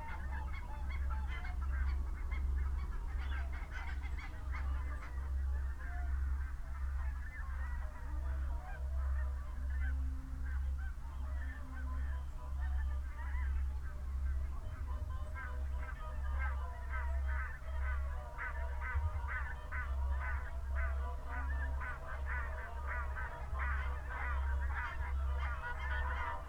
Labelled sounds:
Barnacle Goose (Branta leucopsis)